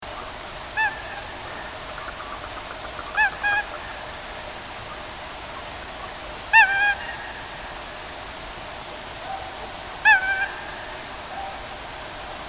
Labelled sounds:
Eurasian Coot (Fulica atra)
- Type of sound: flight call
- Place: Kallerö, Östhammar, Uppland, Sweden
- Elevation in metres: 10
- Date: 2015-04-10 01:30